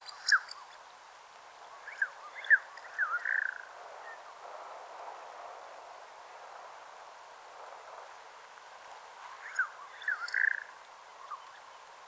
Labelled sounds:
Common Shelduck (Tadorna tadorna)
- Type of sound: call
- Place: Orbetello lagoon, Orbetello, Italy
- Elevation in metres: 0
- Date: 2009-04-05 19:15